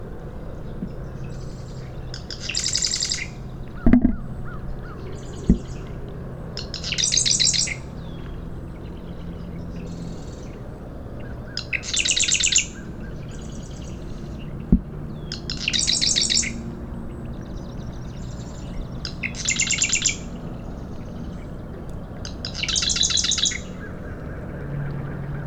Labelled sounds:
Marsh Wren (Cistothorus palustris)
- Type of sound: song
- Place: Ford River Township (near Escanaba), Delta County, Michigan, Portage Point, United States
- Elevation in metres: 180
- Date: 2021-07-22 06:45
- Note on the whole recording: Near bird is answered by more distant bird. Nearly every call is different when seen on spectrogram, although to the ear, most songs sound alike. Unfiltered recording. Bird hidden in cattails. Heavily overcast, 64 degrees F, calm wind